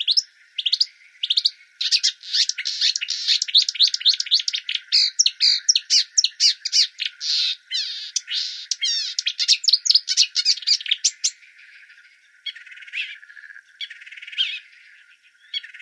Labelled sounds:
Marsh Warbler (Acrocephalus palustris)
- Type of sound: song